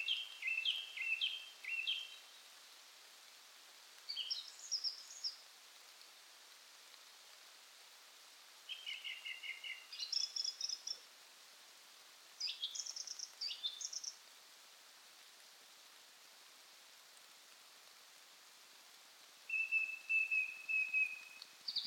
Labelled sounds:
Song Thrush (Turdus philomelos)
- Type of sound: song